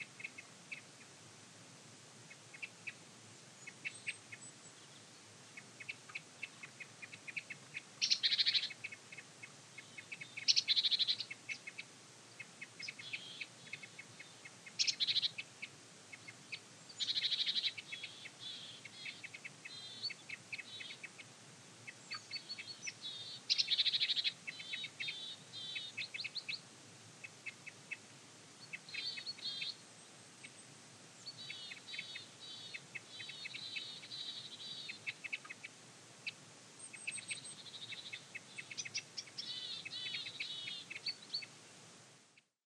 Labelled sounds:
Parrot Crossbill (Loxia pytyopsittacus)